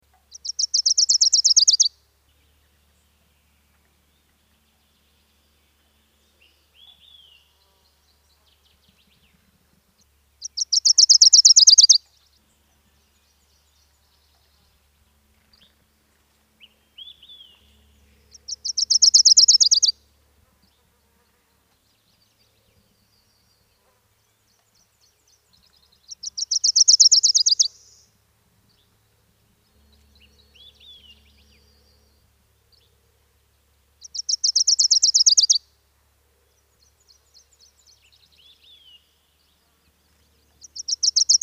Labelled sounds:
Wilson's Warbler (Cardellina pusilla)
- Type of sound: song
- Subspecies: pusilla
- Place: South Bay Bog, Coos Co., New Hampshire, United States
- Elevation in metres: 500
- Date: 2010-06-09 08:00